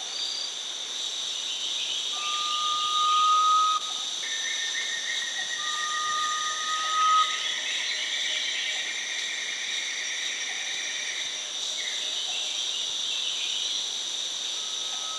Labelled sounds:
Garnet Pitta (Erythropitta granatina)
- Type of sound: song